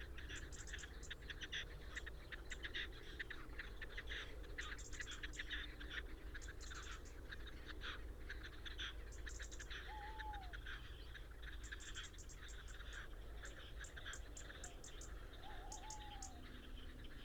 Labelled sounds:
Red-legged Partridge (Alectoris rufa)